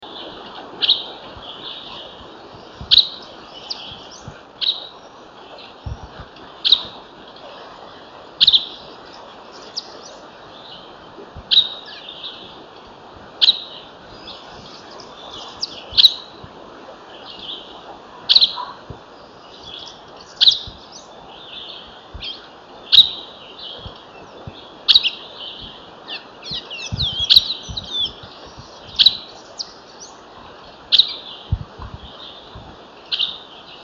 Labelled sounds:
Streaked Flycatcher (Myiodynastes maculatus)
- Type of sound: call
- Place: Parque Nacional da Amazonia, Itaituba, State of Pará, Brazil
- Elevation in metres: 110
- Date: 2001-08-14 09:00